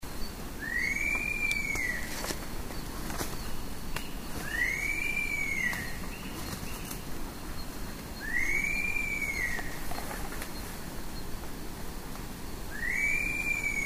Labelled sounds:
Scaly-breasted Kingfisher (Actenoides princeps)
- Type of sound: song
- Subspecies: princeps
- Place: Gunung Ambang, Sulawesi, Indonesia
- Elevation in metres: 1300
- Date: 2011-08-17 06:05